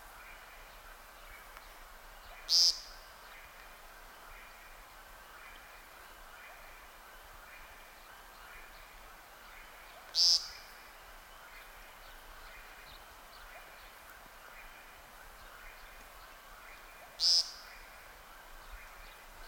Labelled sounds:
American Woodcock (Scolopax minor)